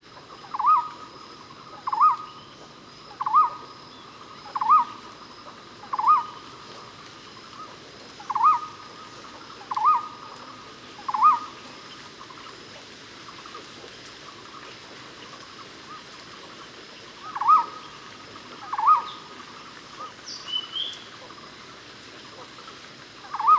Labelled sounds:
Golden-throated Barbet (Psilopogon franklinii)
- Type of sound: song
- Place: Da Lat area, Lam Dong Province, Vietnam
- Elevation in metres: 1500
- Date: 2013-01-05 14:36